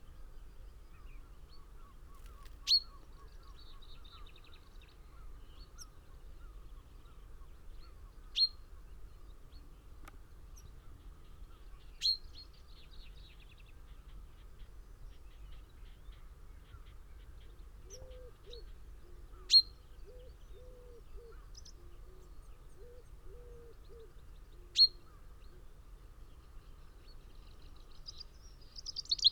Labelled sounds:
Common Chaffinch (Fringilla coelebs)
- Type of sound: call, song
- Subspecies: coelebs
- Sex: male
- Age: adult
- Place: Ryedale District, (near Helperthorpe), North Yorkshire, England, United Kingdom
- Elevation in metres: 90
- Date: 2021-03-07 07:31
- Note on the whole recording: Chaffinch song ... call ... dpa 4060s in parabolic to MixPre3 ... not edited ... background noise